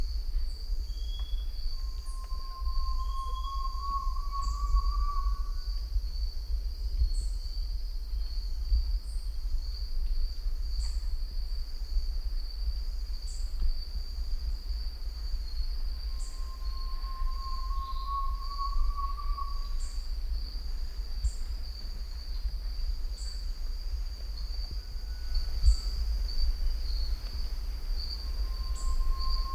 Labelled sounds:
Tepui Antpitta (Myrmothera simplex)
- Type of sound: song
- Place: Mount Ayanganna, Cuyuni-Mazaruni, Guyana
- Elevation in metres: 1600
- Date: 2014-03-13 14:00